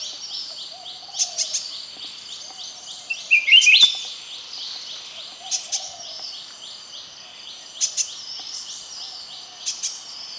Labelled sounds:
Black-crested Bulbul (Rubigula flaviventris)
- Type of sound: song
- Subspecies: caecilii
- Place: Tambon Ploi Waen, Amphoe Tha Mai, Chang Wat Chanthaburi, Thailand
- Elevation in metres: 80
- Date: 2019-08-21 09:50
- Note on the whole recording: Same bird as in XC606834